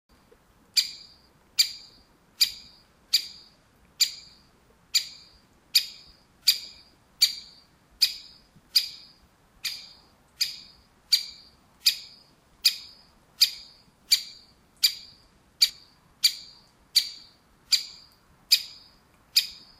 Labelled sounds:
Great Spotted Woodpecker (Dendrocopos major)
- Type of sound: call
- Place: Dahme-Spreewald (near Heidesee), Brandenburg, Germany
- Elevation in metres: 40
- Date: 2016-11-16 08:45